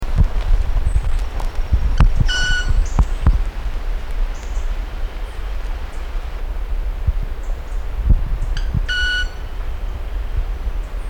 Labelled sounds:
Club-winged Manakin (Machaeropterus deliciosus)
- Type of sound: wing sounds
- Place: Ecuador Milpe, Pichincha, Ecuador
- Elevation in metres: 1100
- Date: 2005-03-19 11:00